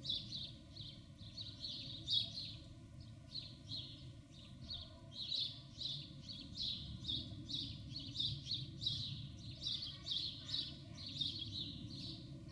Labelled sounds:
House Sparrow (Passer domesticus)